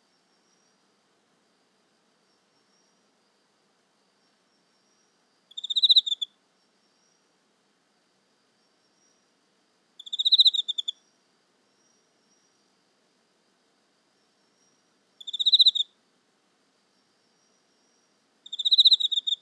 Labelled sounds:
Teleogryllus emma
- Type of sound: calling song